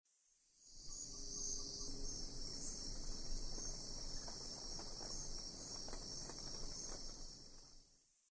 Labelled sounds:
Turquoise Tanager (Tangara mexicana)
- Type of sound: call
- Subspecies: boliviana
- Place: Napo: ‘Jatun Sacha Biological Station’ area, right bank of Río Napo, Ecuador
- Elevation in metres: 400